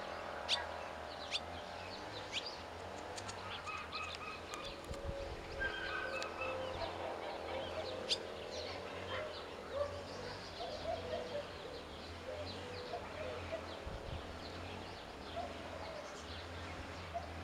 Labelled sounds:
Barn Swallow (Hirundo rustica)
- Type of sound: call